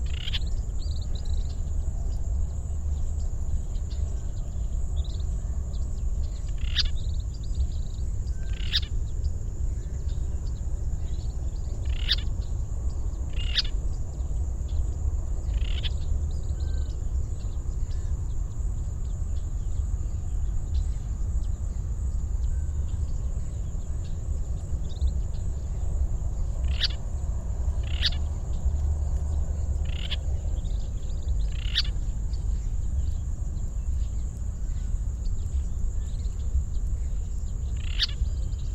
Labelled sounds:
White-throated Flycatcher (Empidonax albigularis)